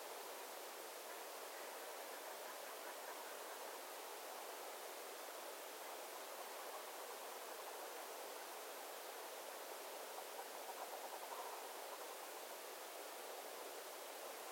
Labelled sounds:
Willow Ptarmigan (Lagopus lagopus)
- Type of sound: song